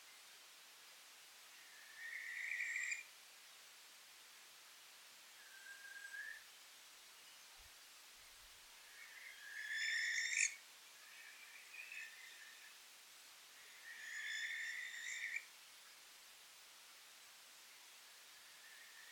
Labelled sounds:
Western Barn Owl (Tyto alba)
- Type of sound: call
- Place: Great Britain (near Langtoft), Lincolnshire, England, United Kingdom
- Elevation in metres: 10
- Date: 2020-03-31 04:02
- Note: Two adults calling to one another, one much closer than the other